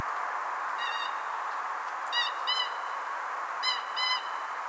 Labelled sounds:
Eurasian Coot (Fulica atra)
- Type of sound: flight call
- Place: Maarn, Utrechtse Heuvelrug, Utrecht, Netherlands
- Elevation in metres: 10
- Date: 2018-04-06 00:30
- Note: Recorder runs all night to record nocturnal migrants